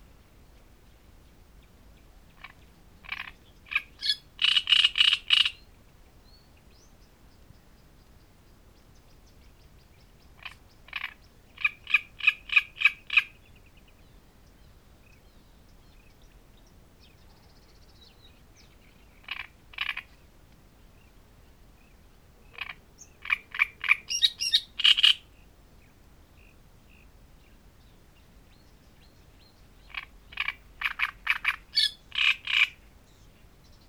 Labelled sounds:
Great Reed Warbler (Acrocephalus arundinaceus)
- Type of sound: song